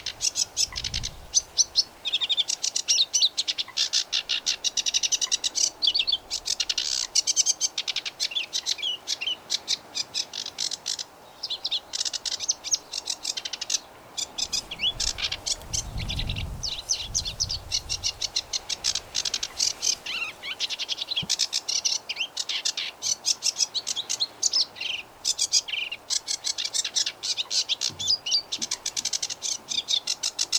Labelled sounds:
Sedge Warbler (Acrocephalus schoenobaenus)
- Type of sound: song